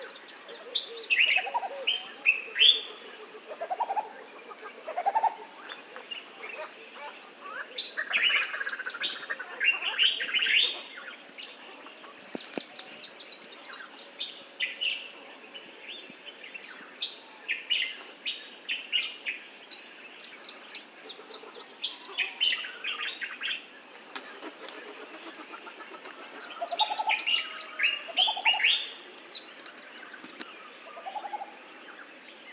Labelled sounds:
Western Plantain-eater (Crinifer piscator)
- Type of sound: call
- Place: Coagri, Quinhámel, Biombo, Guinea-Bissau
- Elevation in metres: 10
- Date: 2019-03-10 07:00